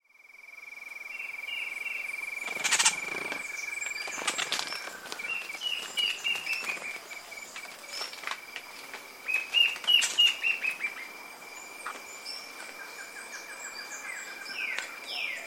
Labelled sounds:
Parker's Antbird (Cercomacroides parkeri)
- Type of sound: song
- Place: Memorias del Bosque, Alejandría, Antioquia, Colombia
- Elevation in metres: 1700
- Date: 2020-04-08 08:31